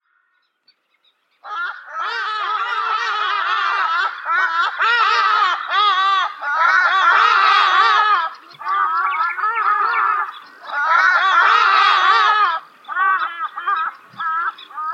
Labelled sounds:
Hadada Ibis (Bostrychia hagedash)
- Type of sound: flight call
- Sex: female, male
- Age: adult
- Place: City of Matlosana (near Hartbeesfontein), Southern DC, North West, South Africa
- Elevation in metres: 1500
- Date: 2021-08-22 06:00
- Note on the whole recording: Flying over small farm dam in the middle of fallow lands